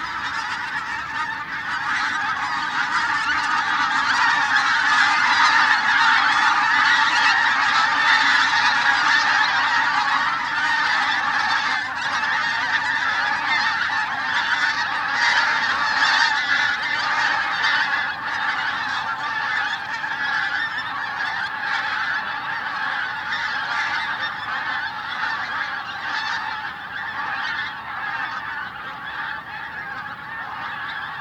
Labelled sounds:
Pink-footed Goose (Anser brachyrhynchus)
- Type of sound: flight call